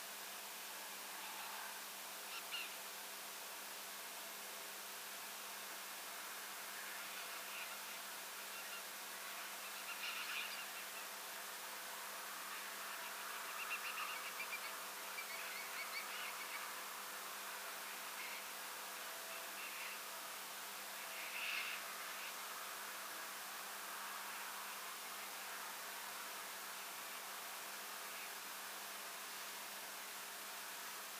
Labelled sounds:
Eurasian Whimbrel (Numenius phaeopus)
- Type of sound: nocturnal flight call
- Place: Rochefort, Charente-Maritime, Nouvelle-Aquitaine, France
- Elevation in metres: 10
- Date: 2022-08-19 02:00